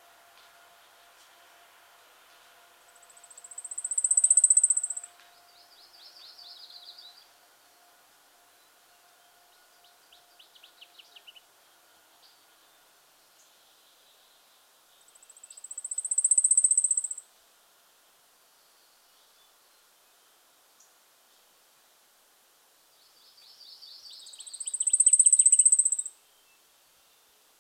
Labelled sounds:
Blackpoll Warbler (Setophaga striata)
- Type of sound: song